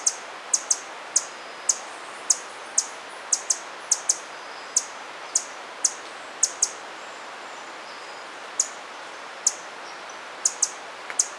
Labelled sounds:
Brown Inca (Coeligena wilsoni)